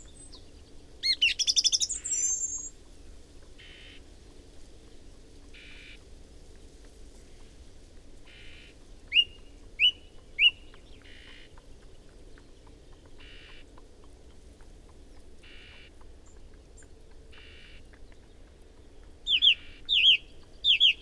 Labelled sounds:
Song Thrush (Turdus philomelos)
- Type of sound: song